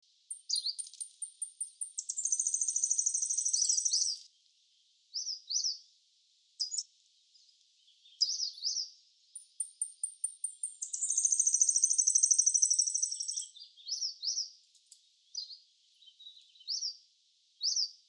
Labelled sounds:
Gansu Leaf Warbler (Phylloscopus kansuensis)
- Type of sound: song
- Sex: male
- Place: Hubei Province Shen Nongjia NR, China
- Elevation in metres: 2500
- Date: 2021-05-15 17:13